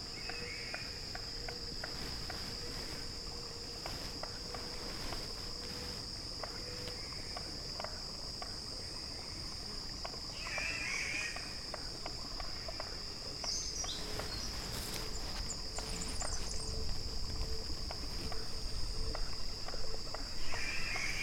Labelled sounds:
Spotted Catbird (Ailuroedus maculosus)
- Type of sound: call